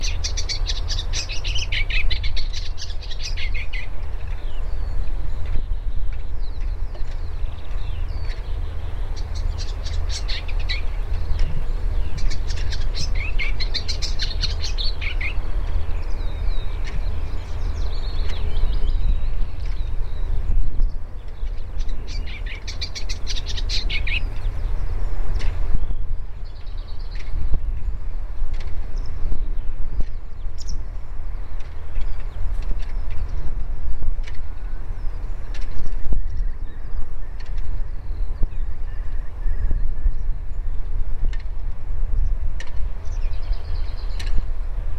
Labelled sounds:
Eastern Olivaceous Warbler (Iduna pallida)
- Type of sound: song
- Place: Faludden, Gotland, Sweden
- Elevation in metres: 25
- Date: 2018-05-20 11:00